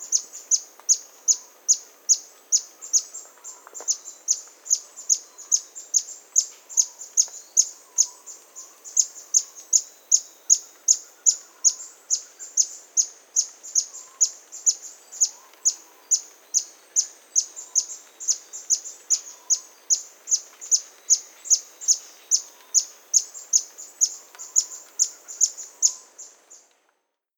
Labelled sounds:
Checker-throated Stipplethroat (Epinecrophylla fulviventris)
- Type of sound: song
- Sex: male
- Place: Achiote, Colón, Panama
- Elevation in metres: 10
- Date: 2019-02-11 10:00